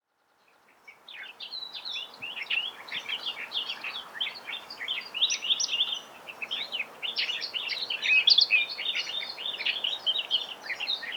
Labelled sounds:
Australian Reed Warbler (Acrocephalus australis)
- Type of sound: song
- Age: adult
- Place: Laratinga Wetlands (near Mount Barker), District Council of Mount Barker, South Australia, Australia
- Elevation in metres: 320
- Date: 2021-01-09 13:11
- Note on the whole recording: High Pass Filter 250Hz 12dB, Normalise -3.0dB, Noise Reduction 250Hz 12dB